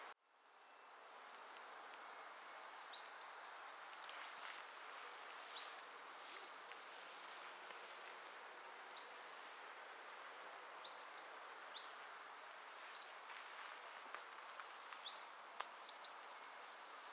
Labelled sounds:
Coal Tit (Periparus ater)
- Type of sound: call
- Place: Arrondissement de Gex (near Gex), Ain, Auvergne-Rhône-Alpes, France
- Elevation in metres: 1400
- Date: 2021-07-21 11:00